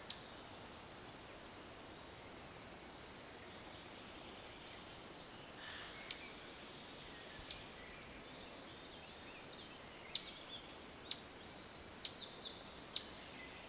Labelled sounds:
Collared Flycatcher (Ficedula albicollis)